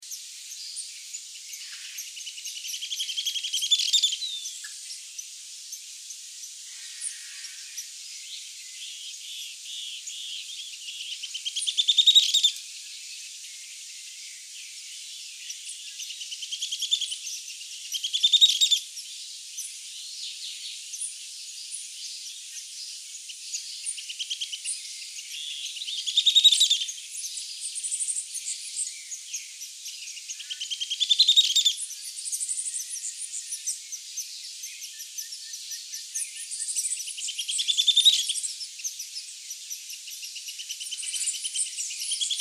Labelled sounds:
Mouse-colored Tyrannulet (Phaeomyias murina)
- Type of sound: song
- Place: El Totumo, Spa ambiental los Alpes, Ibagué, Tolima, Colombia
- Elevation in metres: 950
- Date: 2017-08-26 08:30